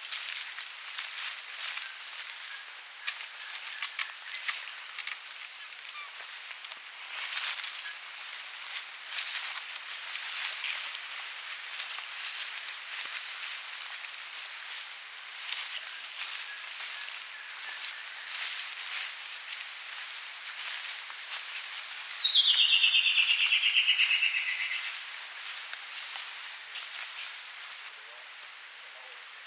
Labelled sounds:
White-bellied Antbird (Myrmeciza longipes)
- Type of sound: song